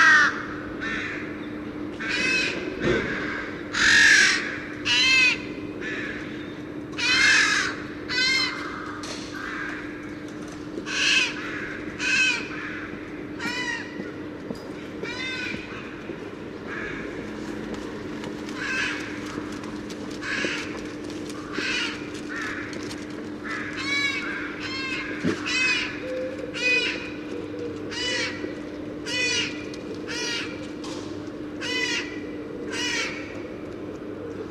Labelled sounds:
Rook (Corvus frugilegus)